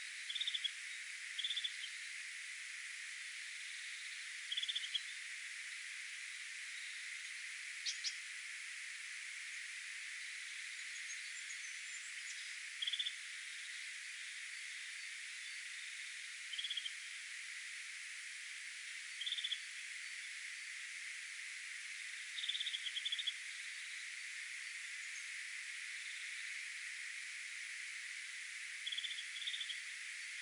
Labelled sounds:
European Crested Tit (Lophophanes cristatus)
- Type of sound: call